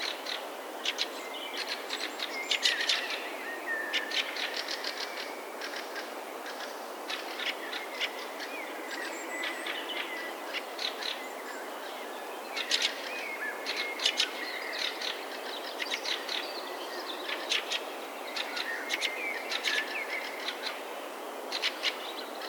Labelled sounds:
Fieldfare (Turdus pilaris)